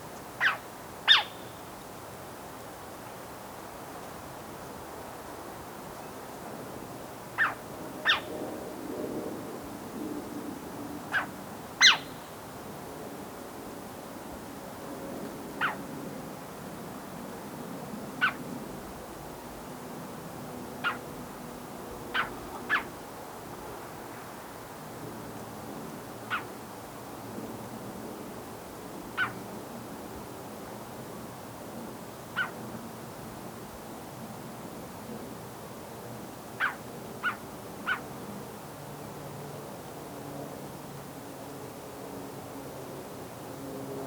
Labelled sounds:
Elf Owl (Micrathene whitneyi)
- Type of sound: call